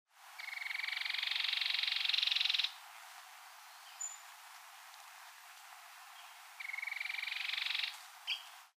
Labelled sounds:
Cherrie's Antwren (Myrmotherula cherriei)
- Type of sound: song
- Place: La Pedregoza, Puerto Carreño, Vichada, Colombia
- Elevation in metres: 60
- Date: 2013-01-04 07:30